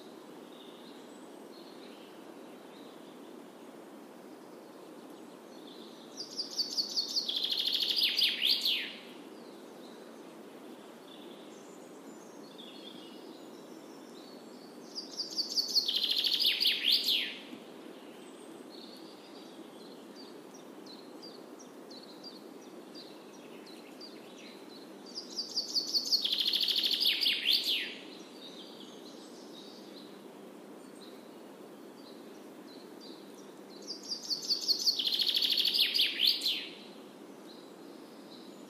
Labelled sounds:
Common Chaffinch (Fringilla coelebs)
- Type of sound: song